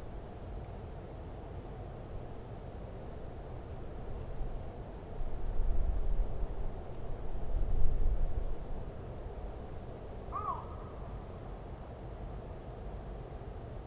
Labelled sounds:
Eurasian Bittern (Botaurus stellaris)